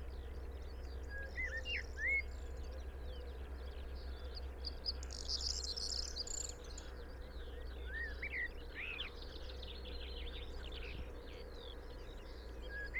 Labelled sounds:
Corn Bunting (Emberiza calandra)
- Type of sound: song